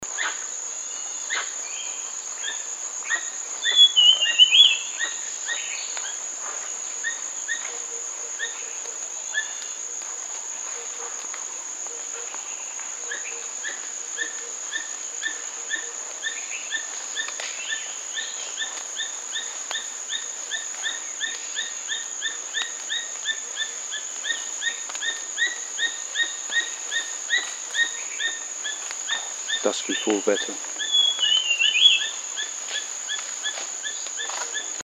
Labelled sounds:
Dusky Fulvetta (Schoeniparus brunneus)
- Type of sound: song
- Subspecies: brunneus
- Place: nr Huben, Douliu City, Yunlin County (approx site), Taiwan
- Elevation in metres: 180
- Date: 2014-05-01 15:55
- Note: Same bird as XC188341